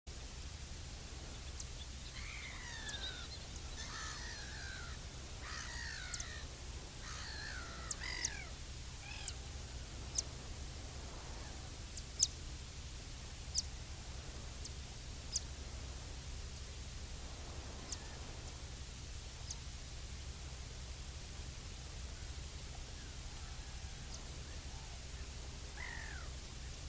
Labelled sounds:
Zitting Cisticola (Cisticola juncidis)
- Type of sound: call
- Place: salinas de bonanza, sanlúcar de barrameda, cádiz, andalucía, Spain
- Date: 2016-08-07
- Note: Grabación obtenida por audiotrampeo cerca de unos cristalizadores de salina donde hay tarays y praderas de almajo